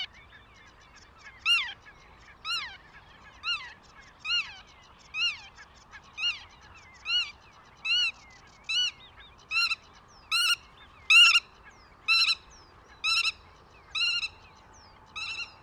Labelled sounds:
Black-tailed Godwit (Limosa limosa)